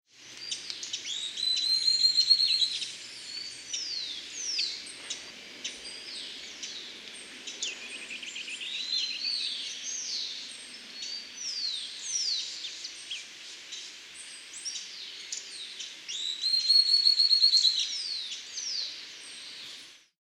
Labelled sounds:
Barred Becard (Pachyramphus versicolor)
- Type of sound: song
- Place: Mirador de Quetzales, km70 Cerro de la Muerte, San José, Costa Rica
- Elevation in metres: 2750
- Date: 2010-03-17 15:00